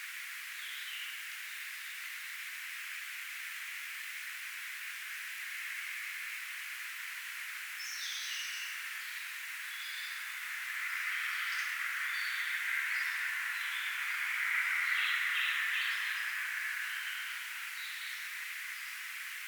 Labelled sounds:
Siberian Blue Robin (Larvivora cyane)
- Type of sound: song